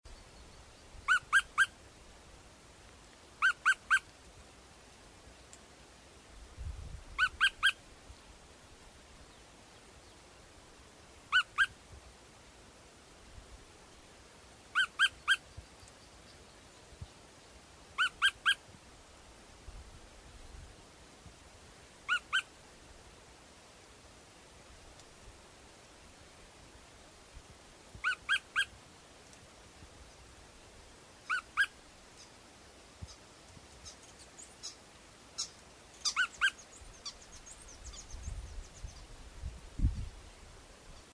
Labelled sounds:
Blackish Tapaculo (Scytalopus latrans)
- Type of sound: call
- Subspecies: subcinereus
- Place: Bosque Protector Cooperativa Jima, Gualaquiza, Morona Santiago, Ecuador
- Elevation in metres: 3000
- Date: 2013-04-14 07:30